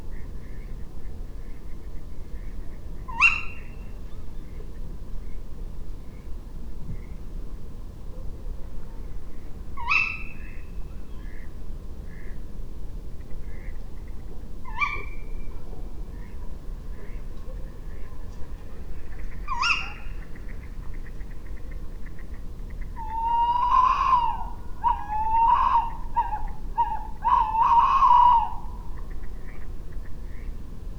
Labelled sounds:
Tawny Owl (Strix aluco)
- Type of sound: call
- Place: Arrondissement du Blanc (near Saint-Michel-en-Brenne), Indre, Centre-Val de Loire, France
- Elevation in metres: 100
- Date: 2023-11-26 07:19